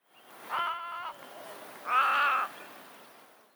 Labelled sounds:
Western Reef Heron (Egretta gularis)
- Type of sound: call
- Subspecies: gularis
- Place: Langue de Barbarie NP, Saint-Louis, Senegal
- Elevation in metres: 0
- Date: 2019-04-21 09:30